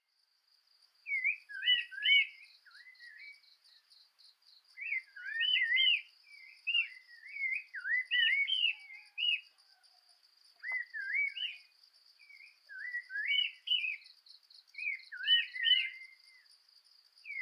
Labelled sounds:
Abbott's Babbler (Malacocincla abbotti)
- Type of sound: duet, song
- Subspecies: altera
- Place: Houay Nhang, Dongmakkhai, Vientiane Prefecture, Laos
- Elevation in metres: 190
- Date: 2021-04-18 06:30
- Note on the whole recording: Same small group as XC640066